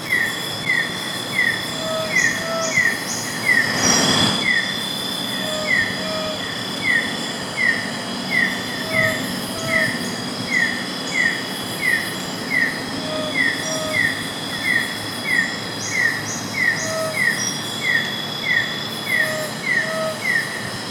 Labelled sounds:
Tympanophyllum arcufolium
- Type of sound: calling song
- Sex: male
- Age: adult
- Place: Selangor, Ulu Gombak Field Study Centre, 20 km NW Kuala Lumpur, Malaysia
- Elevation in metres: 260
- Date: 1981-03-23 20:00
- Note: Filename: tpar8102.wav; tape no.: 22/81r; Temperatur geschaetzt